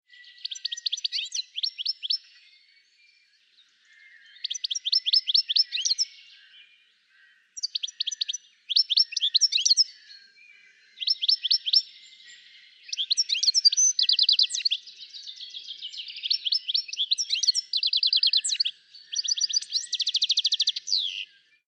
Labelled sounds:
European Goldfinch (Carduelis carduelis)
- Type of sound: song
- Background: Vink)
- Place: Treignes, Namur, Belgium
- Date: 2007-06-02 07:00